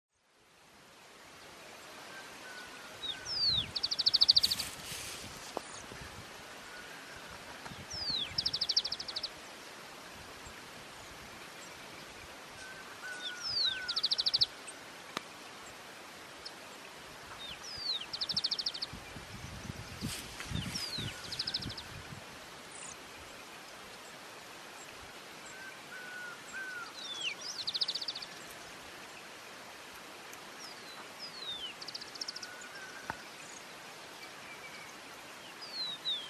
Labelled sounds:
Rufous-collared Sparrow (Zonotrichia capensis)
- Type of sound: song
- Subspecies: costaricensis
- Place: Lagunas de Manú, Saraguro, Loja, Ecuador
- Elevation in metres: 3400
- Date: 2013-11-08 08:00